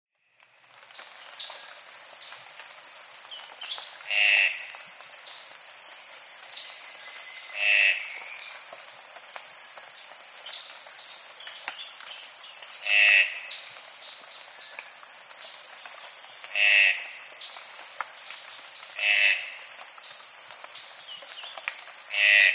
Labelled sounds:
Green-billed Toucan (Ramphastos dicolorus)
- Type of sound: song
- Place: Fazenda montes claros, Sao Jose dos Campos, state of Sao Paulo, Brazil
- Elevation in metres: 700
- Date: 2013-03-03 08:00